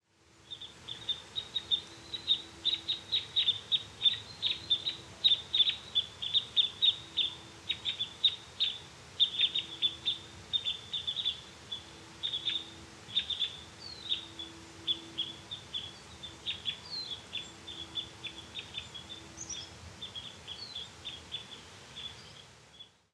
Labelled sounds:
Parrot Crossbill (Loxia pytyopsittacus)
- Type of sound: flight call
- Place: Bullmark, Umeå Municipality, Västerbotten County, Sweden
- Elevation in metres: 70
- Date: 2023-09-18 07:00